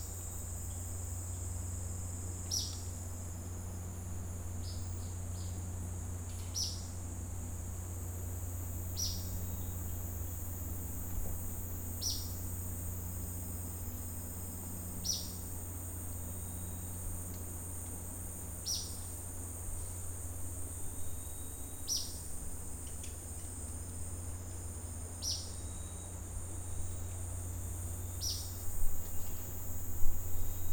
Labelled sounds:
Ornate Flycatcher (Myiotriccus ornatus)
- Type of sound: song